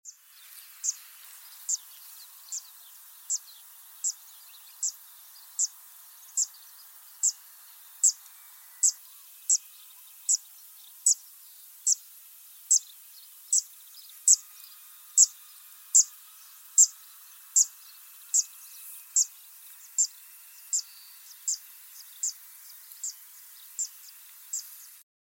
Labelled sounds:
Zitting Cisticola (Cisticola juncidis)
- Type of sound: Flight call
- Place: Sítio de Cabanas, São Vicente, Braga, Braga, Portugal
- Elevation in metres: 150
- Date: 2021-06-23 09:29